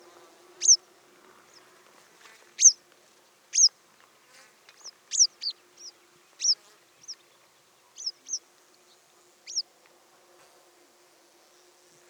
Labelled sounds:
Western Yellow Wagtail (Motacilla flava)
- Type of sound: flight call
- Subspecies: leucocephala
- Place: Altanteel, Zereg, Khovd, Mongolia
- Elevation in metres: 1100
- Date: 2022-09-02 09:30